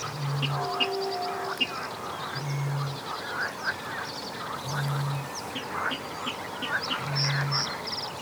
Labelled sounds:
Eurasian Bittern (Botaurus stellaris)
- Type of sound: song
- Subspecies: stellaris
- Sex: male
- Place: Unteres Odertal (Nationalpark)--Heuzugwiesen, Germany
- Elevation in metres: 0
- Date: 2023-05-31 20:30